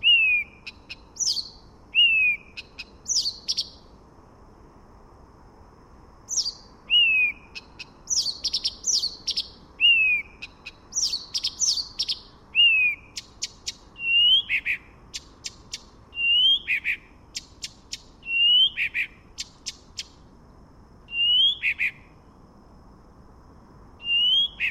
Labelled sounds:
Blyth's Reed Warbler (Acrocephalus dumetorum)
- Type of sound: song